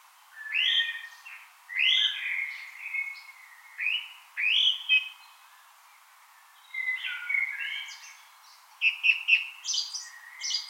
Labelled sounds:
Song Thrush (Turdus philomelos)
- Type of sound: song